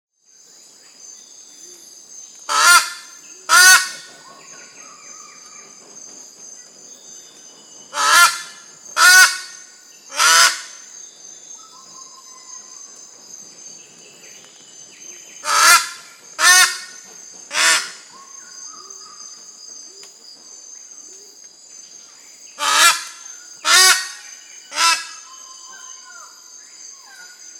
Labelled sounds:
Collared Brushturkey (Talegalla jobiensis)
- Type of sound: call
- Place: Right May (Abei) River, East Sepik Province, Papua New Guinea
- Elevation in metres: 160
- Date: 2017-12-03 06:15